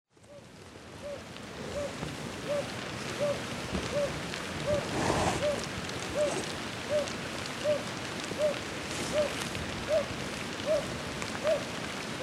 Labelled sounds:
Jocotoco Antpitta (Grallaria ridgelyi)
- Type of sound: call, song
- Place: Zamora-Chinchipe: Reserva Tapichalaca, Ecuador
- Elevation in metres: 2500
- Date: 2001-02-13